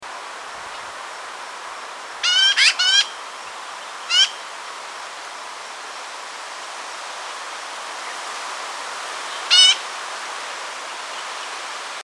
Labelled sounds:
Yellow-billed Magpie (Pica nuttalli)
- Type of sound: call
- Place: San Luis Reservoir SRA--Basalt Campground, Merced County, California, United States
- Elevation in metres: 190
- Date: 2015-05-18 17:25